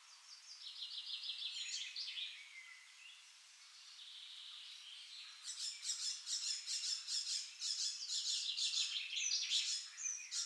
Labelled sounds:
Icterine Warbler (Hippolais icterina)
- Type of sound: song